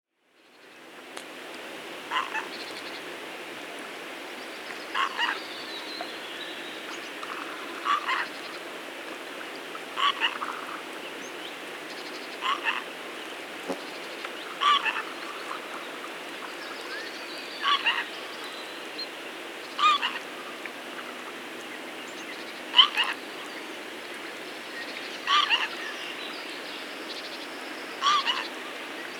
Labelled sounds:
Northern Lapwing (Vanellus vanellus)
- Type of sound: call
- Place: Sala Municipality, Västmanland County, Sweden
- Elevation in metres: 60
- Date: 2022-06-05 21:00